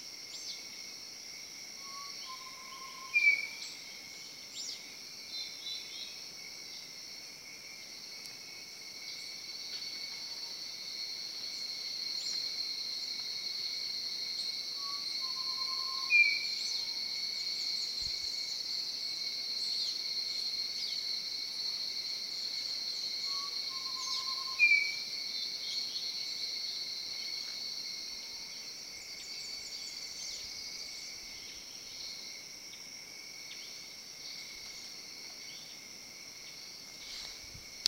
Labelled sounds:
Niceforo's Wren (Thryophilus nicefori)
- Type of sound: song